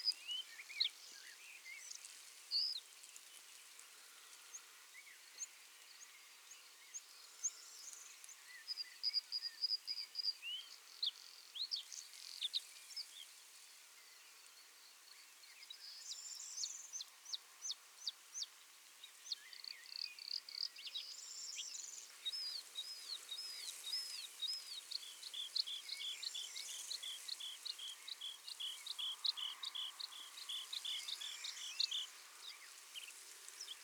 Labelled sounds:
Bluethroat (Luscinia svecica)